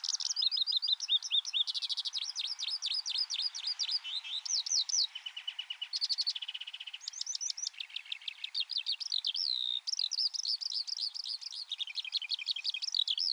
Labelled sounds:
Eurasian Skylark (Alauda arvensis)
- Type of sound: song